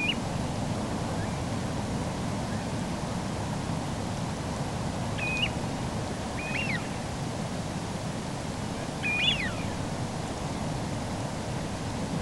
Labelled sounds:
Common Ringed Plover (Charadrius hiaticula)
- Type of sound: nocturnal flight call